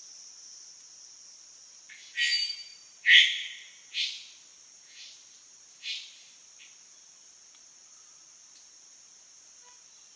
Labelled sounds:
Three-wattled Bellbird (Procnias tricarunculatus)
- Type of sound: song